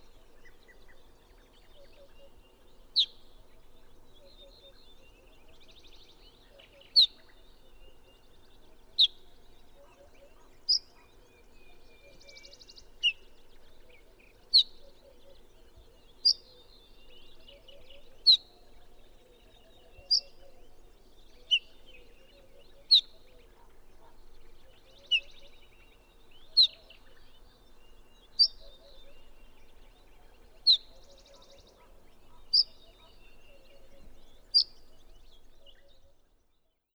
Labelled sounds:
Ortolan Bunting (Emberiza hortulana)
- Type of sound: call